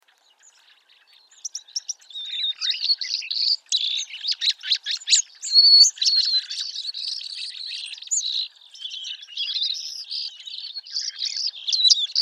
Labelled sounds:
White-crowned Sparrow (Zonotrichia leucophrys)
- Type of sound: call, subsong
- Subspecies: gambelii
- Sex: male, uncertain
- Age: juvenile
- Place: Rodeo, Hidalgo County, New Mexico, United States
- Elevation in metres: 1200
- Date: 2019-12-22 08:37
- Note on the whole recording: subsong and calls of immature ("juvenile" in box checked), wintering gambelii